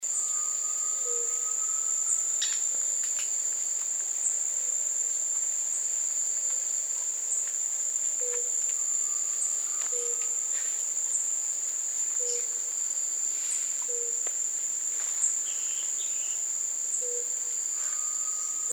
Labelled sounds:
Fuscous Flycatcher (Cnemotriccus fuscatus)
- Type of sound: call
- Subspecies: duidae
- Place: Allpahuayo-Mishana Reserve, Loreto, Peru
- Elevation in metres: 130
- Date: 2013-12-24 07:30
- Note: Response to playback from two birds (one of which was the same as in XC163187) about 2-4m up in short chamizal